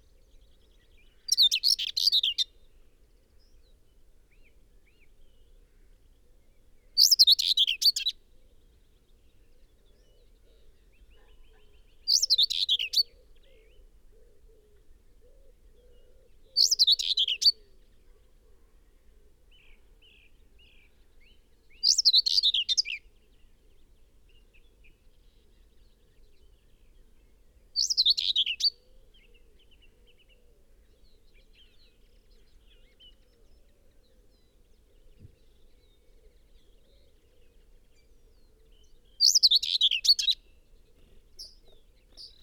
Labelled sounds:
Common Whitethroat (Curruca communis)
- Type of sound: song